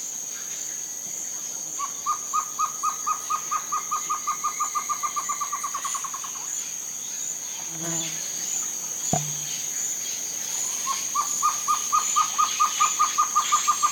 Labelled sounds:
Great Antshrike (Taraba major)
- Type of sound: song